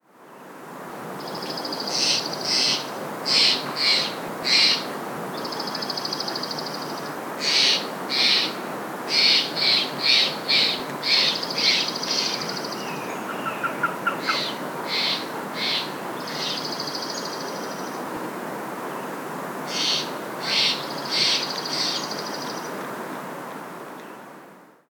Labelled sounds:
Steller's Jay (Cyanocitta stelleri)
- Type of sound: call
- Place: Cambria, San Luis Obispo County, California, United States
- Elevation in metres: 70
- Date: 2022-06-11 18:46